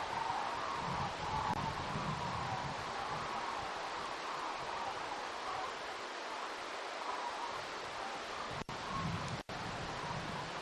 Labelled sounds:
Sandhill Crane (Antigone canadensis)
- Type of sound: call